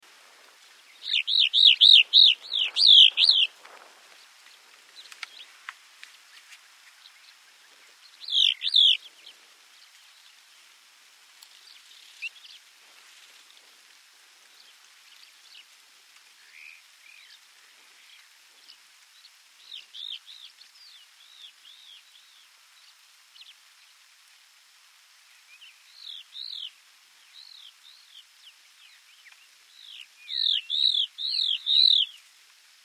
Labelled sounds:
Agulhas Long-billed Lark (Certhilauda brevirostris)
- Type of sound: call
- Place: De Hoop Nature Reserve, South Africa
- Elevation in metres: 100
- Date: 2010-07-23 16:06